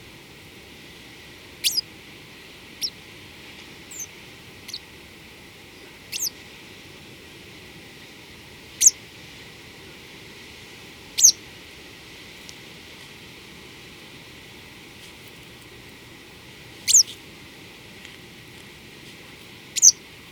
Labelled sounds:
Eastern Yellow Wagtail (Motacilla tschutschensis)